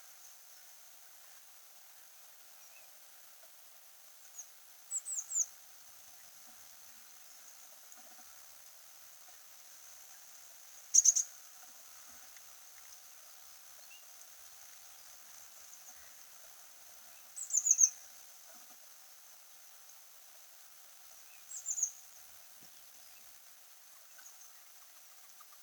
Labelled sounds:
Eurasian Blue Tit (Cyanistes caeruleus)
- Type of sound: call
- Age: adult
- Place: Tacumshin Lake (East End), County Wexford, Ireland
- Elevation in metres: 0
- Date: 2024-03-03 18:30